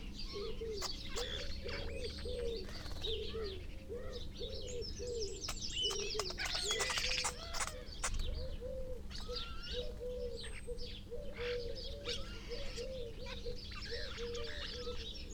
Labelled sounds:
Common Starling (Sturnus vulgaris)